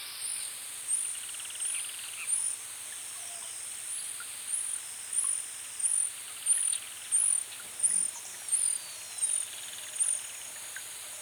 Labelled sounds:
Blue-chinned Sapphire (Chlorestes notata)
- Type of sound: song
- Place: Rio dos Frades, Trancoso, Bahia, Brazil
- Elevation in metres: 5
- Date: 1997-09-19 11:15